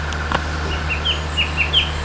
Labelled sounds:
Blyth's Shrike-babbler (Pteruthius aeralatus)
- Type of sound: call
- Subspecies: robinsoni
- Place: Mt Kinabalu Sabah, Malaysia
- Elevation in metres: 1650
- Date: 2017-04-12 16:30